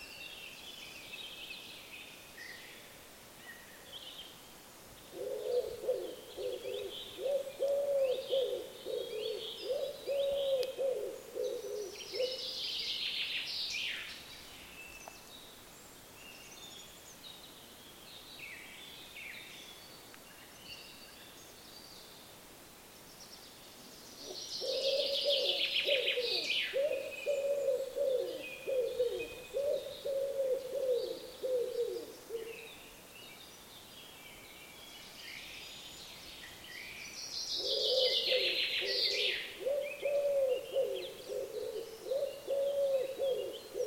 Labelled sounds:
Common Wood Pigeon (Columba palumbus)
- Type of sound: song